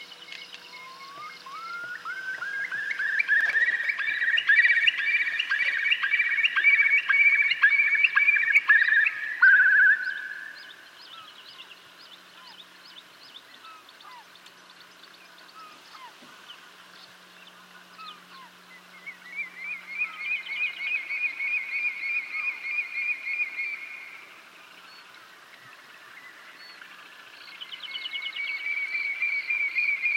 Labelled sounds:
Eurasian Curlew (Numenius arquata)
- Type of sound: Song
- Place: Brensholmen, Norway
- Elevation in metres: 50
- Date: 2012-05-22 23:30
- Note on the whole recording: Coastal soundscape from Brensholmen, Tromsø, Norway